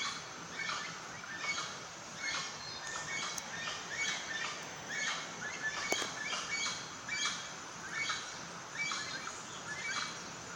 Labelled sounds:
Grey-headed Chachalaca (Ortalis cinereiceps)
- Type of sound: alarm call